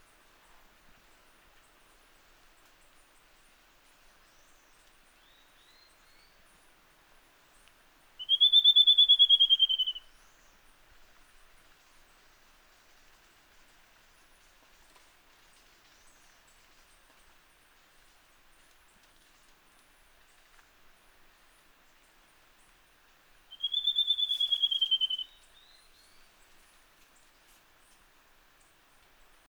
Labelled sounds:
Slaty-crowned Antpitta (Grallaricula nana)
- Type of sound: song